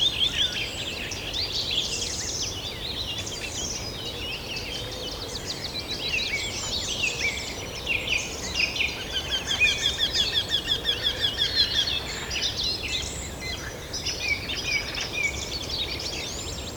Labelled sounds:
Eurasian Wryneck (Jynx torquilla)
- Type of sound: song